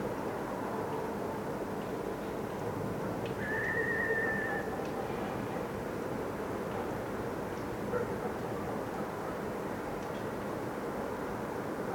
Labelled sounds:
Western Barn Owl (Tyto alba)
- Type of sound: nocturnal flight call
- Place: Plaça Vila VNG - Catalunya, Spain
- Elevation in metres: 20
- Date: 2022-04-11 02:35
- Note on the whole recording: NocMig in the Catalan coast